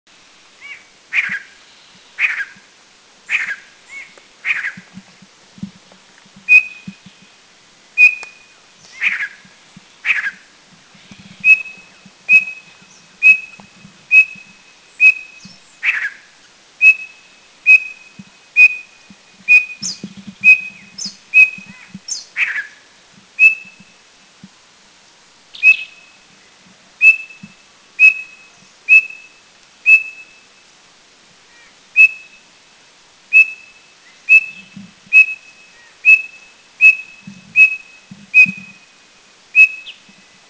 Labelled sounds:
Giant Nuthatch (Sitta magna)
- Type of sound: call, song
- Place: Dong Chiang Dao, about 2km below Den Ya Kat substation, Thailand
- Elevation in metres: 1300
- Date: 2009-12-28 07:30